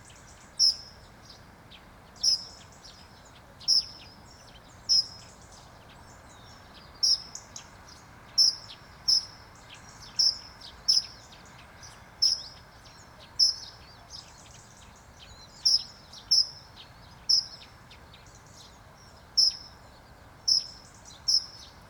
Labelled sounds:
Dunnock (Prunella modularis)
- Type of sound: call